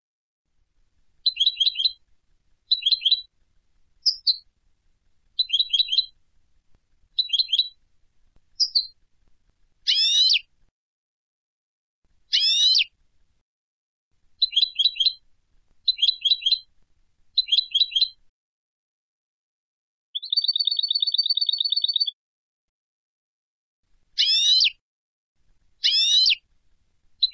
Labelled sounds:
European Goldfinch (Carduelis carduelis)
- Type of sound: song